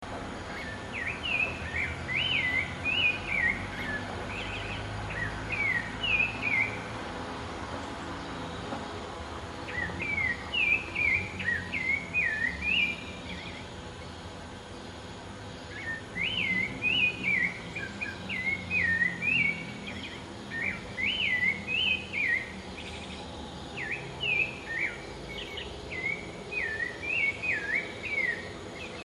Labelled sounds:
Rufous-bellied Thrush (Turdus rufiventris)
- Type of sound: song
- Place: Minas, Uruguay
- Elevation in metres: 00
- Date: 2006-10-03 7:03